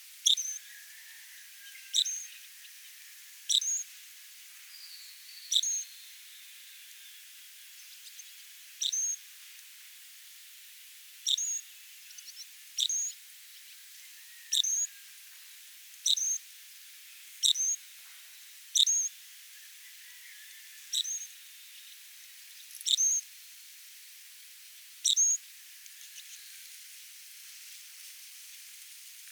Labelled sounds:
Loggerhead Shrike (Lanius ludovicianus)
- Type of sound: song